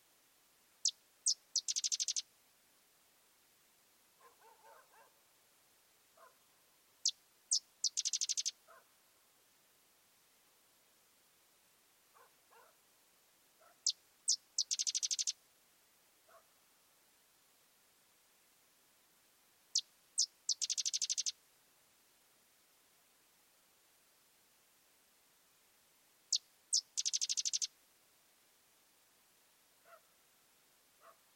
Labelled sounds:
Sedge Wren (Cistothorus stellaris)
- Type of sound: song